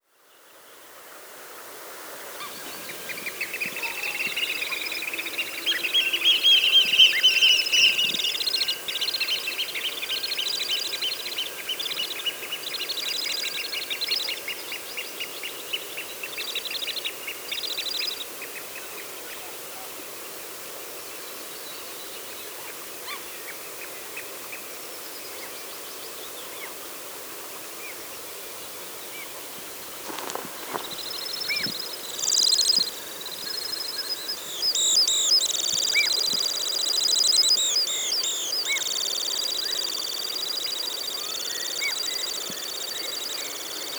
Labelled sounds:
Temminck's Stint (Calidris temminckii)
- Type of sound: flight call, song
- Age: adult
- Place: Lakjosen, Tisnes, Tromsø, Troms og Finnmark, Norway
- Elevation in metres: 0
- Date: 2023-06-10 04:30
- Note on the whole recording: Handheld parabola, bird flying and displaying over mudflat